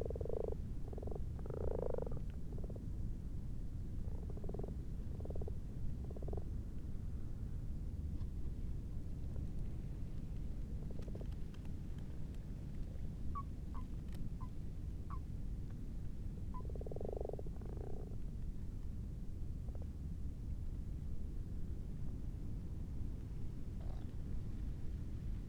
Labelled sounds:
Common Frog (Rana temporaria)
- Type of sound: advertisement call